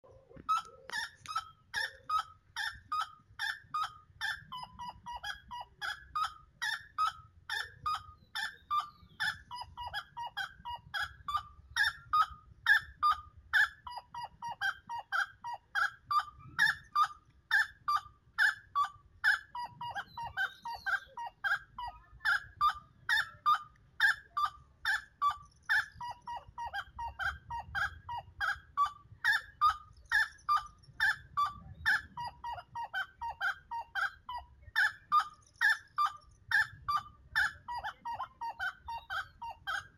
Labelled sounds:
Grey-cowled Wood Rail (Aramides cajaneus)
- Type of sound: song
- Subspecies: cajaneus
- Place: Humedal Las Tinguas, Facatativá, Cundinamarca, Colombia
- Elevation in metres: 2600
- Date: 2017-05-22 15:30
- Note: El individuo primero empezó vocalizando un llamado corto y tenue antes de empezar con el canto, se encontraba en medio de Eneas (Thypa sp). Se utilizó playback sin embargo es usualmente oida todos los días en la madrugada, horas de la mañana y en el atardecer. La manera de hacer la vocalización es quedarse quieta, elevar bien la cabeza estirando el cuello y abrir el pico considerablemente para realizar el canto. El canto es fuerte y es escuchado hasta a 50 metros de distancia y más, depende el lugar donde este vocalizando